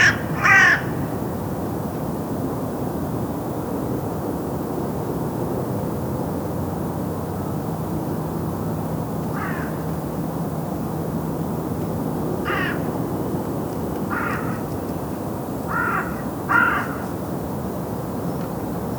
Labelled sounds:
Carrion Crow (Corvus corone)